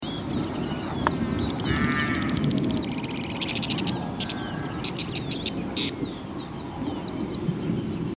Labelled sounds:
Short-billed Canastero (Asthenes baeri)
- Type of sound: call
- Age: adult
- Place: Barra do Quaraí, Rio Grande do Sul, Brazil
- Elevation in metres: 50
- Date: 2019-11-25 07:00